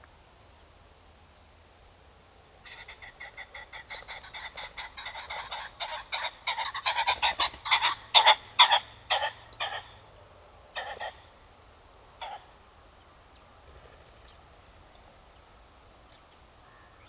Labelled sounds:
Common Pheasant (Phasianus colchicus)
- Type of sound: alarm call, flight call
- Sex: male
- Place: Ryedale District (near West Lutton), North Yorkshire, England, United Kingdom
- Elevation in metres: 100
- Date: 2013-12-02 08:00
- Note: Pheasant flyover ... unfiltered ... open lavalier mics on a T bar ... an old shop fitting ... not too bad with headphones